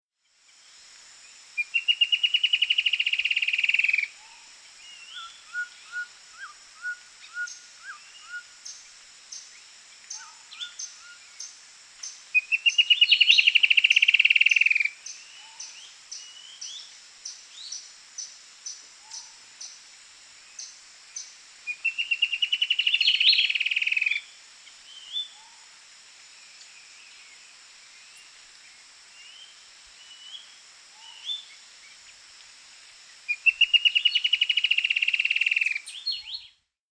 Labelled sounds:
Pygmy Antwren (Myrmotherula brachyura)
- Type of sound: song
- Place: ACTS Explornapo, Loreto, Peru
- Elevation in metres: 120
- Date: 2010-07-24 9:00